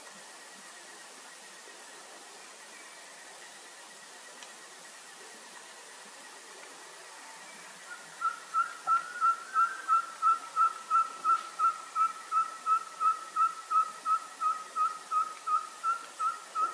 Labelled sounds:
Andean Pygmy Owl (Glaucidium jardinii)
- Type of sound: song